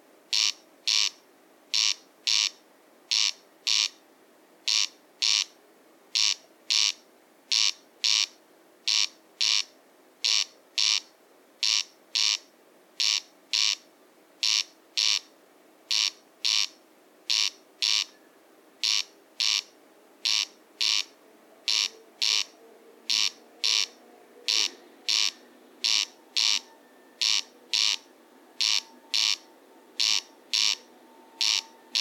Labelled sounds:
Corn Crake (Crex crex)
- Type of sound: song